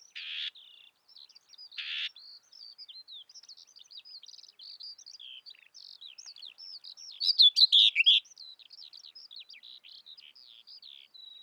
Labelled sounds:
Common Whitethroat (Curruca communis)
- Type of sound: song